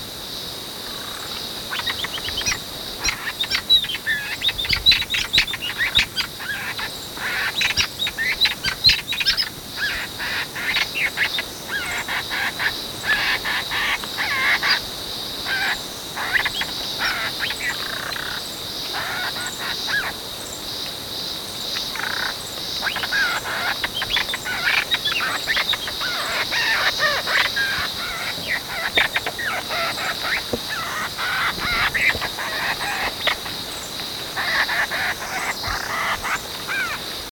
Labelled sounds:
Ashy-headed Laughingthrush (Argya cinereifrons)
- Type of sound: call